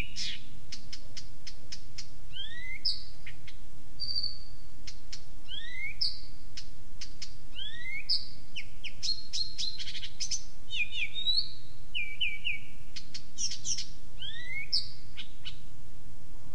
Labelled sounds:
Blyth's Reed Warbler (Acrocephalus dumetorum)
- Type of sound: song